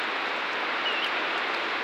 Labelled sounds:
Common Ringed Plover (Charadrius hiaticula)
- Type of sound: nocturnal flight call
- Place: Île-de-Sein, Finistère, Bretagne, France
- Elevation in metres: 0
- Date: 2019-10-08 01:00